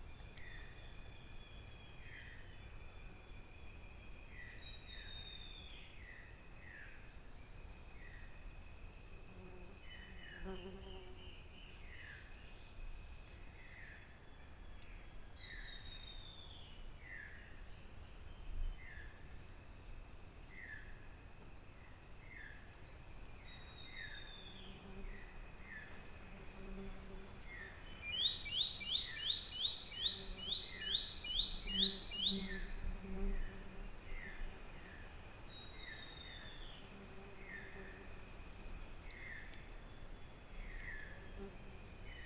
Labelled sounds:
Grey-bellied Hawk (Accipiter poliogaster)
- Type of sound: song